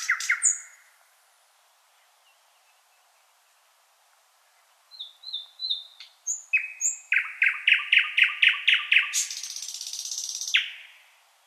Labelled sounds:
Thrush Nightingale (Luscinia luscinia)
- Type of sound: song